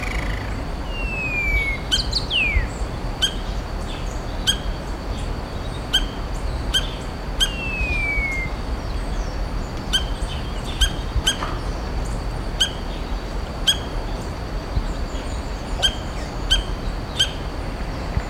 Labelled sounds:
Lineated Woodpecker (Dryocopus lineatus)
- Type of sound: alarm call